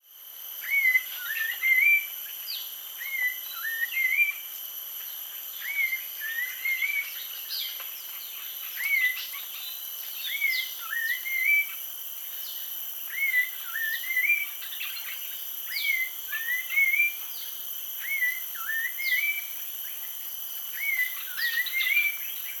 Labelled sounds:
Abbott's Babbler (Malacocincla abbotti)
- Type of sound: song
- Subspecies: olivacea
- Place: Sungai Melayu (near Danga Bay), Johor, Malaysia
- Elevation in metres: 0
- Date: 2023-12-17 09:00